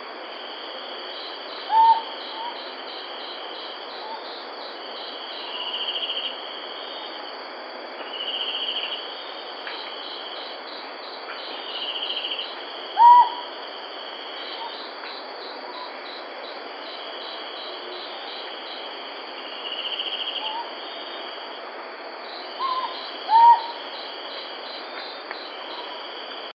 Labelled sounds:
Rinjani Scops Owl (Otus jolandae)
- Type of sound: song